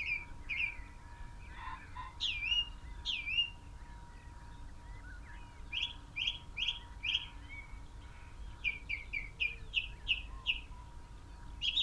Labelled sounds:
Song Thrush (Turdus philomelos)
- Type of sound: song